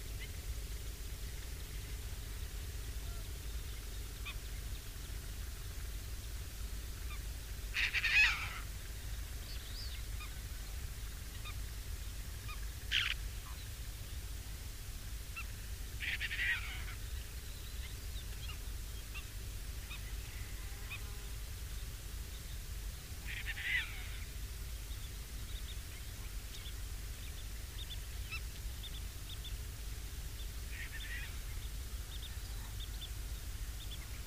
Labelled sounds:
Caspian Tern (Hydroprogne caspia)
- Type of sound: flight call